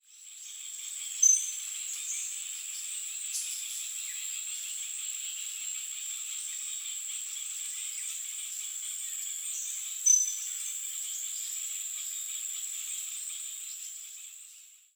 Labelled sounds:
Pale-legged Leaf Warbler (Phylloscopus tenellipes)
- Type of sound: call
- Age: adult
- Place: MacRitchie Forest, Singapore
- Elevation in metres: 50
- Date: 2021-11-27 13:00